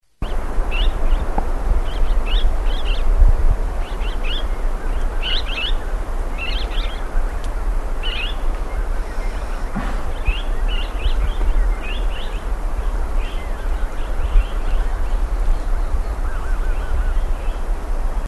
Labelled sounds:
Barred Parakeet (Bolborhynchus lineola)
- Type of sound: flight call
- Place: Uililen, Leimebamba, Amazonas, Peru
- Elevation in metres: 2800